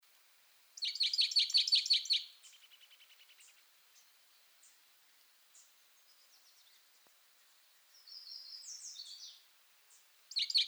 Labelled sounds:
Canyon Towhee (Melozone fusca)
- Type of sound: song
- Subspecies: mesoleuca
- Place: San Bernardino National Wildlife Refuge, Cochise County, Arizona, United States
- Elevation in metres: 1100
- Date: 2012-06-14 07:36